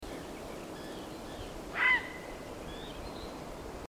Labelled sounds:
Grey Heron (Ardea cinerea)
- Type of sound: call
- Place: Billuddens NR, Uppland, Sweden
- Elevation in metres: 5
- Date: 2010-06-30 8:00
- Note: adult